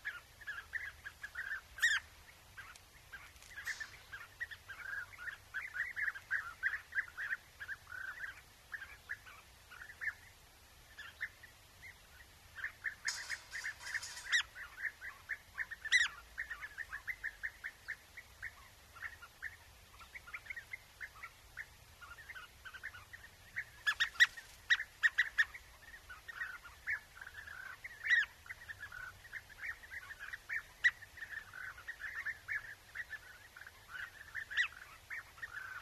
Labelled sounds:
European Bee-eater (Merops apiaster)